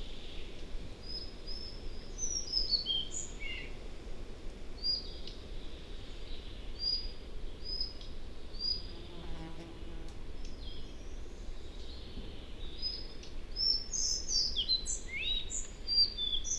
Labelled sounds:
Collared Flycatcher (Ficedula albicollis)